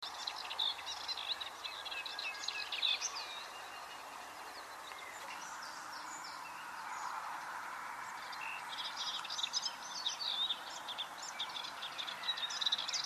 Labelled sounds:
Melodious Warbler (Hippolais polyglotta)
- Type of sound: call, subsong
- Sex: male
- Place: Sítio de Cabanas, São Vicente, Braga, Braga, Portugal
- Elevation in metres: 150
- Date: 2020-05-14 20:30